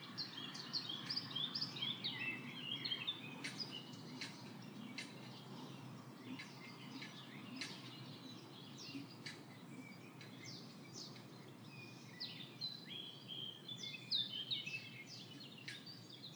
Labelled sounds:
Eurasian Blackcap (Sylvia atricapilla)